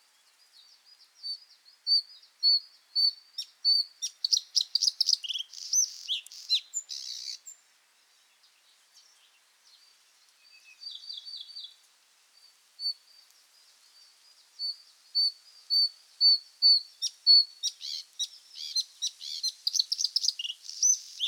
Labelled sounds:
Bluethroat (Luscinia svecica)
- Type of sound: song